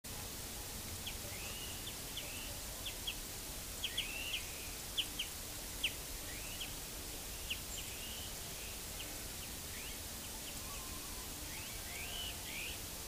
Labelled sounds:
Common Chaffinch (Fringilla coelebs)
- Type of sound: flight call
- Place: lora del río, sevilla, andalucía, Spain
- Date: 2015-12-05
- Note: El terreno es un olivar avandonado que además se incendió, a consecuencia de lo cual muchos de los árboles están dañados aunque la mayoría viven. La jara, planta pirófita, es dominante en este suelo quemado hace tiempo, pero además hay mirtos, lentiscos, coscojas, torbiscos, olivillas, y además otros árboles como pinos que están colonizando el lugar, pero también encinas